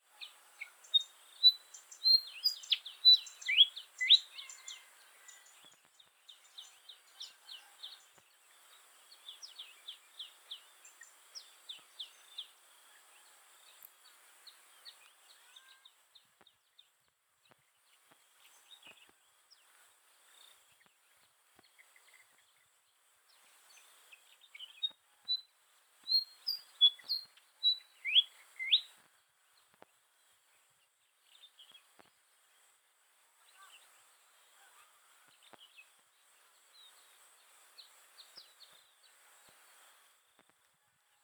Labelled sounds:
Malaysian Pied Fantail (Rhipidura javanica)
- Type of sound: song
- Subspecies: longicauda
- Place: That Luang Tai, Vientiane Prefecture, Laos
- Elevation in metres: 170
- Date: 2023-08-18 07:40
- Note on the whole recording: Singing three times while moving through a couple of trees